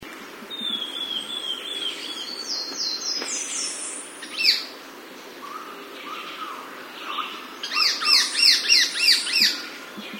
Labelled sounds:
Chestnut-crowned Becard (Pachyramphus castaneus)
- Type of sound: song
- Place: Parque Estadual Intervales. Barra Grande, Brazil
- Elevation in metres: 900
- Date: 2003-10-30 07:37